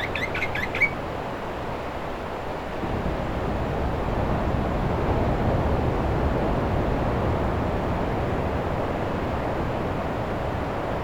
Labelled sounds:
Cook Reed Warbler (Acrocephalus kerearako)
- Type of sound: song